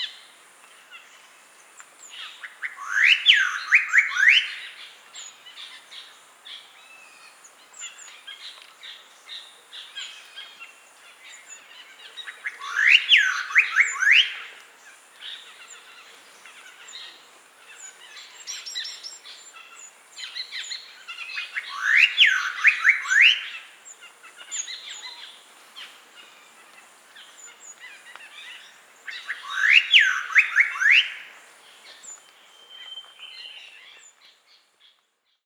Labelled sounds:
Striated Laughingthrush (Grammatoptila striata)
- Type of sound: song